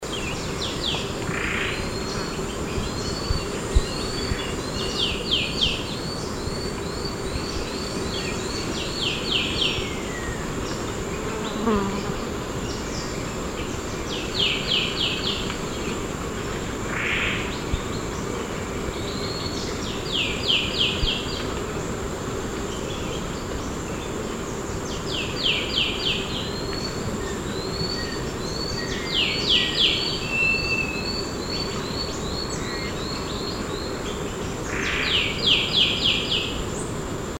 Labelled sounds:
Lanceolated Monklet (Micromonacha lanceolata)
- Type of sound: song
- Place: Esmeraldas: 18.5 road km NNW Alto Tambo, Ecuador
- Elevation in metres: 450
- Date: 1992-02-20 8:30